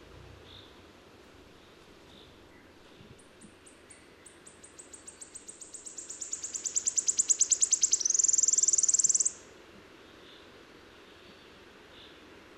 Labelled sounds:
Wood Warbler (Phylloscopus sibilatrix)